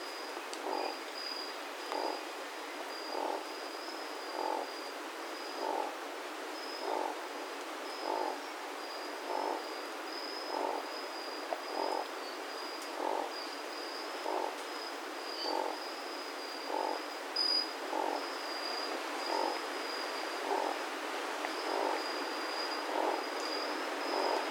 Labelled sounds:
Seychelles Scops Owl (Otus insularis)
- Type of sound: song